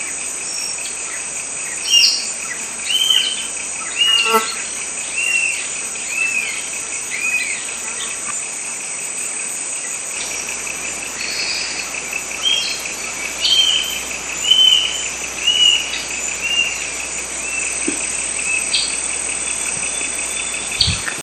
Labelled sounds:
Paradise Jacamar (Galbula dea)
- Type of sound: song
- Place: Presidente Figueiredo, Amazonas, Brazil
- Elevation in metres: 70
- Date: 2019-08-02 10:19